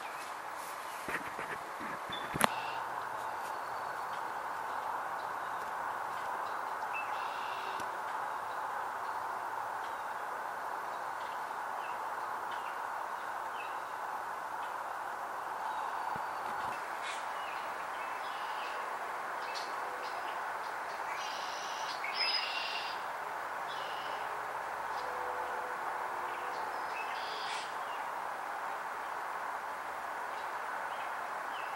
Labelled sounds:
Red-winged Blackbird (Agelaius phoeniceus)